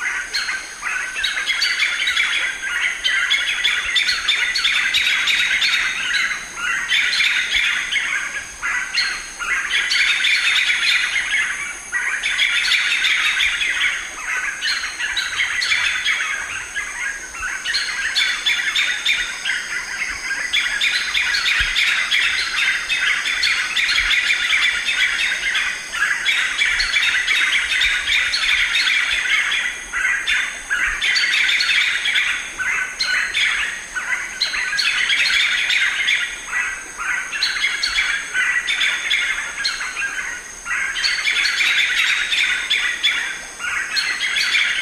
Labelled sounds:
White-fronted Nunbird (Monasa morphoeus)
- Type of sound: song